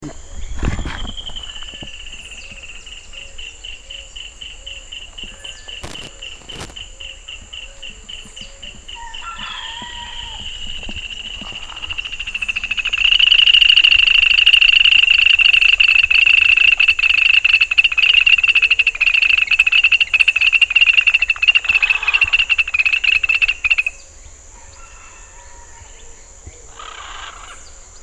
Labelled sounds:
Krattrikse (Laterallus viridis)
- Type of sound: song
- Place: Floresta Estadual Rio Preto-Jacundá, Machadinho d'Oeste, Rondônia, Brazil
- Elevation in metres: 80
- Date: 2014-02-01 16:30